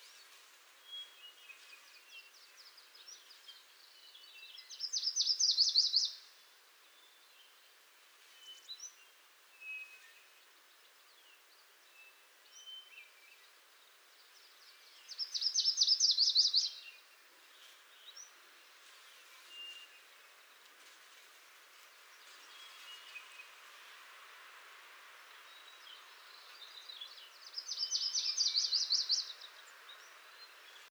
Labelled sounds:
Virginia's Warbler (Leiothlypis virginiae)
- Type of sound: song